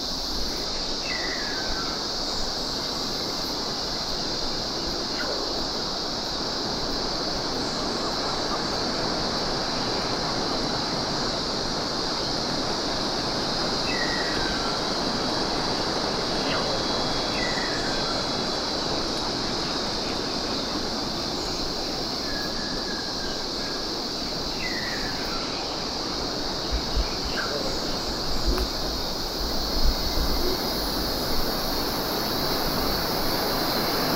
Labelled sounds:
Giant Coua (Coua gigas)
- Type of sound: song